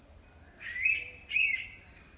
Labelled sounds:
Indian Pitta (Pitta brachyura)
- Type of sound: song
- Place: Baduraliya Bus Stand (near Kamburawala), Kalutara, Western Province, Sri Lanka
- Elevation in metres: 30
- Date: 2020-03-27 09:30